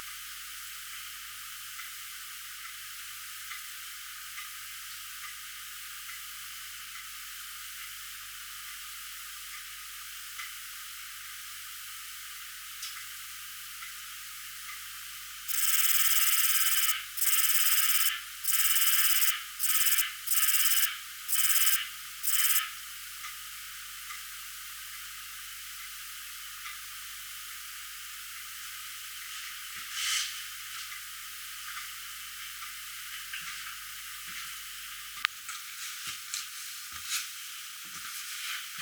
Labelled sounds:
Stone-jumping Bush-cricket (Rhacocleis lithoscirtetes)
- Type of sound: calling song
- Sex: male
- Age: adult
- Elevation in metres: 1400
- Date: 2004-11-10
- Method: studio recording
- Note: original filename: PTLT0407.wav, Mikro in Käfig, Tier sitzt ungünstig, 1 kHz Hochpass